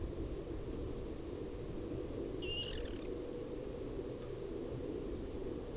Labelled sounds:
Water Rail (Rallus aquaticus)
- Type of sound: nocturnal flight call
- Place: Tjele, Viborg Municipality, Central Denmark Region, Denmark
- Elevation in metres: 10
- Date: 2024-03-27 00:30